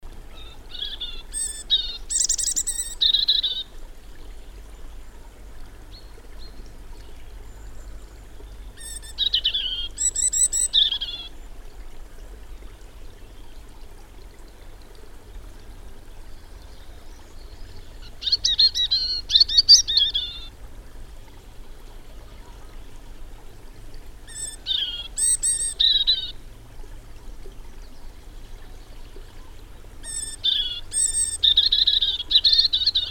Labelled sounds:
European Robin (Erithacus rubecula)
- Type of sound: alarm call, song
- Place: Dervaig, Argyll and Bute, Scotland, United Kingdom
- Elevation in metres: 40
- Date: 2013-04-19 07:00